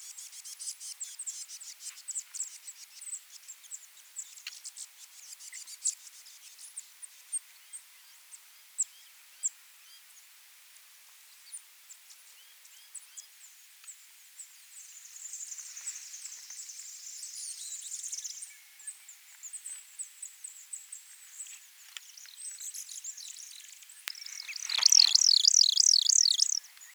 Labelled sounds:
White-winged Fairywren (Malurus leucopterus)
- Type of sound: song